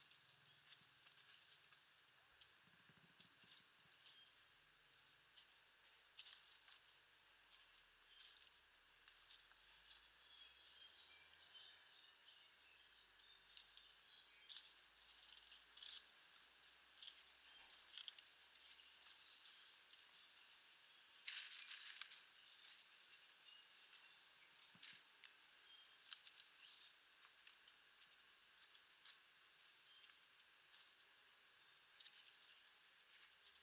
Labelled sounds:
Golden-browed Warbler (Basileuterus belli)
- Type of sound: call